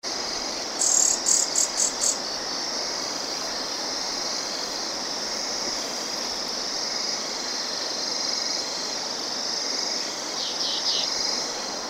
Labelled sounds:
Small Niltava (Niltava macgrigoriae)
- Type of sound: call
- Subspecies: signata
- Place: Tingtibi, Zhemgang, Bhutan
- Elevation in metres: 550
- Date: 2012-11-11 18:00
- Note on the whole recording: Just above camp in open wood and brush next to the road